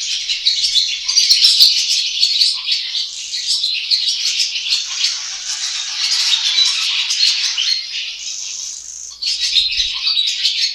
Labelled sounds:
Barn Swallow (Hirundo rustica)